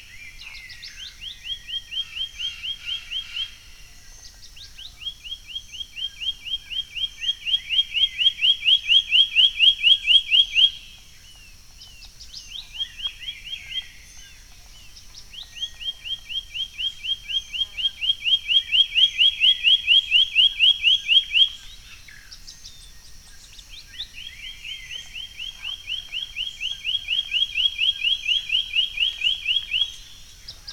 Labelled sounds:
Grey-chested Greenlet (Hylophilus semicinereus)
- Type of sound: song